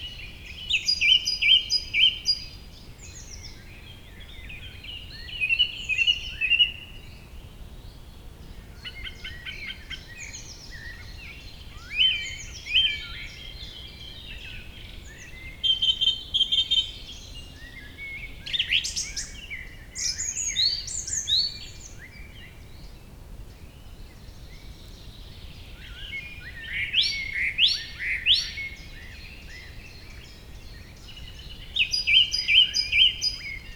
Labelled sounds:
Song Thrush (Turdus philomelos)
- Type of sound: song